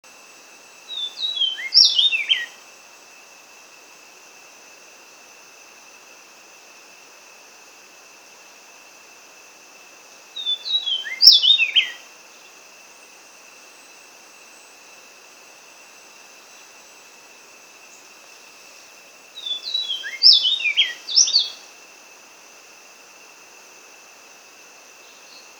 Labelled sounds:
Spot-breasted Wren (Pheugopedius maculipectus)
- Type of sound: song
- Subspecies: petersi
- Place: Parque Rawacala, El Paraiso, Omoa, Cortés, Honduras
- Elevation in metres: 380
- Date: 2015-05-04 07:30